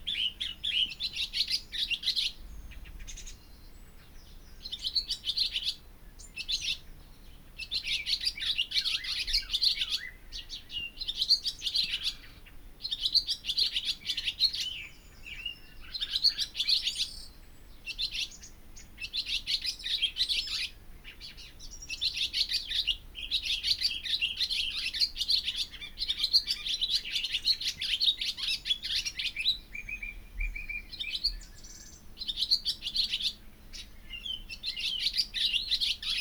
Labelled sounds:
Barn Swallow (Hirundo rustica)
- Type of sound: song
- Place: Ryedale District (near Helperthorpe), North Yorkshire, England, United Kingdom
- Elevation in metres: 80
- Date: 2017-07-05 03:40